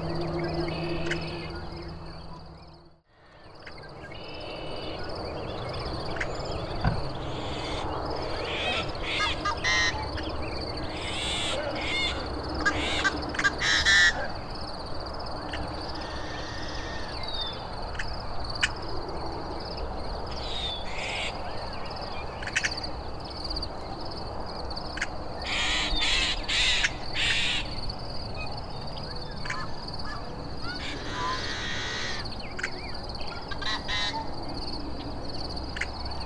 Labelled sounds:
Yellow-headed Blackbird (Xanthocephalus xanthocephalus)